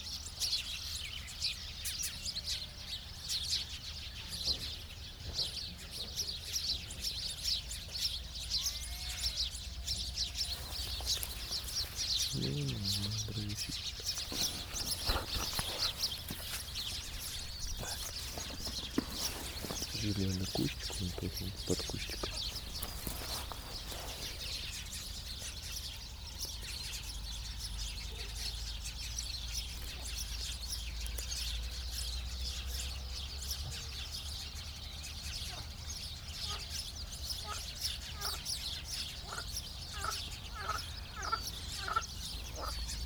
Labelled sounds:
House Sparrow (Passer domesticus)